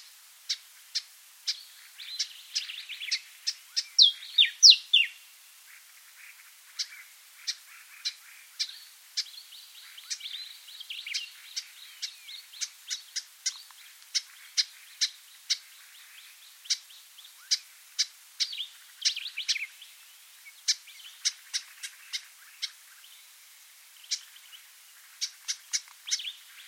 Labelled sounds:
Grey Sunbird (Cyanomitra veroxii)